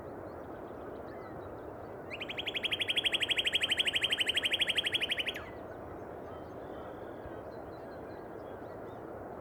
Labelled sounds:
Northern Cardinal (Cardinalis cardinalis)
- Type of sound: song
- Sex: female
- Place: Ottawa, Ottawa Division, Ontario, Canada
- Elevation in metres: 60
- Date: 2017-04-09 07:00